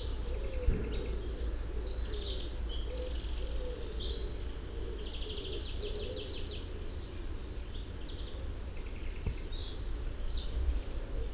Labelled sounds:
Spotted Flycatcher (Muscicapa striata)
- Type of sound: call